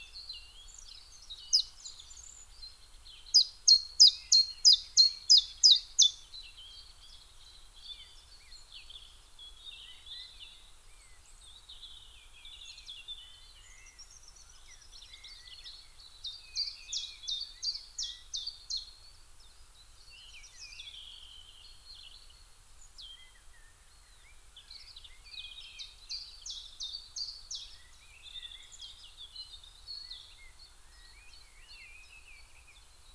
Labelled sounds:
Common Chiffchaff (Phylloscopus collybita)
- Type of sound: song